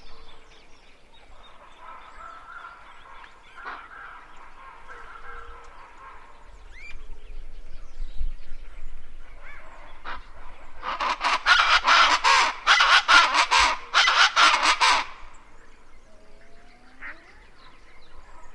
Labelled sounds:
Chaco Chachalaca (Ortalis canicollis)
- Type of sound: song